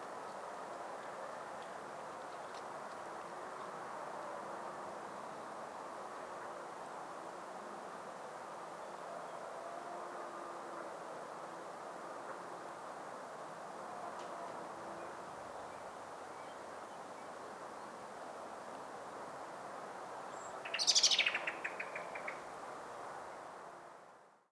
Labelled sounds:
Common Blackbird (Turdus merula)